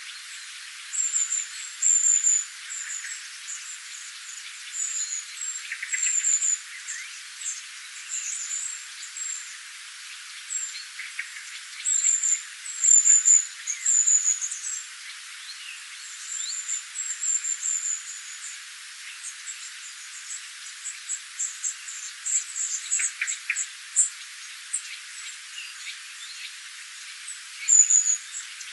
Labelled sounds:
Long-tailed Tit (Aegithalos caudatus)
- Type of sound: high pitched trills